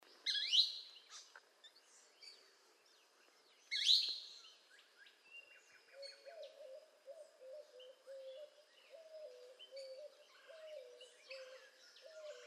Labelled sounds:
Thick-billed Kingbird (Tyrannus crassirostris)
- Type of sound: call
- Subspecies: pompalis
- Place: Minas Nuevas, Álamos, Sonora, Mexico
- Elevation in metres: 500
- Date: 2018-07-26 06:52
- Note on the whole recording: pair with a nest in a big tree, nest about 18 m up (fig), one gone for a while, got back together about 7:25 with more interactions and twitters and varied calls to about 12:00; different from any recorded before; some long hiatuses like from about 1:00 to 2:00; Arroyo Aguamarina